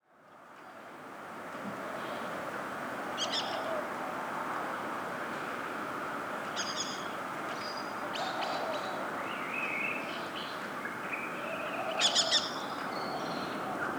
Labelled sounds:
Dusky Thrush (Turdus eunomus)
- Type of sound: call
- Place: Tianlin Community, Shanghai, China
- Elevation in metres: 10
- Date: 2022-12-03 07:33